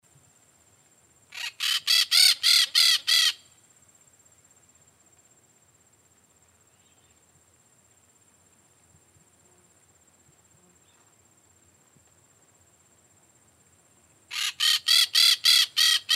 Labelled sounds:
Peach-fronted Parakeet (Eupsittula aurea)
- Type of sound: alarm call
- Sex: female, male
- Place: Ferreira Gomes, Amapá, Brazil
- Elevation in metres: 70
- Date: 2017-06-23 09:30